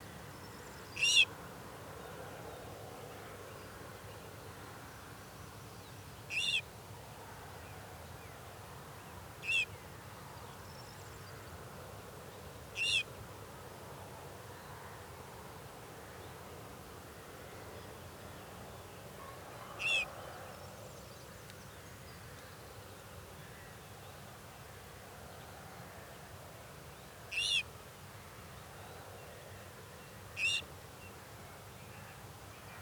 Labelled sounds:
Corn Bunting (Emberiza calandra)
- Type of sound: alarm call
- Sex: male
- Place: near Rufforth, York, England, United Kingdom
- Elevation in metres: 10
- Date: 2021-06-24 06:00
- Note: alarm call male, perched near nest site, to recordist; unmodified